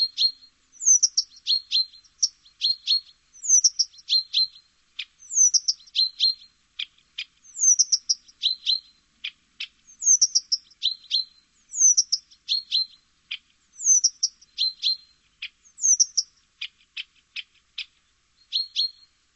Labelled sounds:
Blyth's Reed Warbler (Acrocephalus dumetorum)
- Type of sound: song